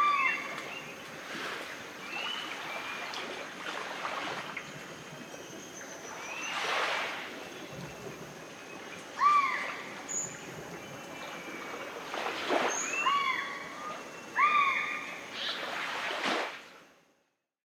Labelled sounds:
Grey Crow (Corvus tristis)
- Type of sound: call